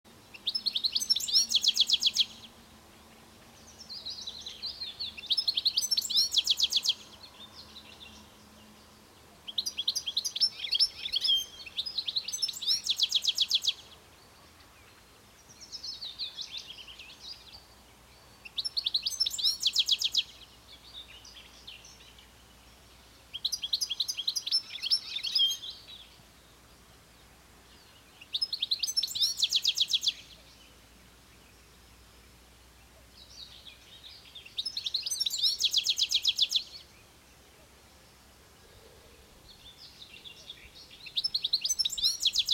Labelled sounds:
European Goldfinch (Carduelis carduelis)
- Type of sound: song
- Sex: male
- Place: Neman, Nemanskiy rayon, Kaliningradskaya oblast', Russian Federation
- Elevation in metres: 30
- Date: 2016-06-28 07:30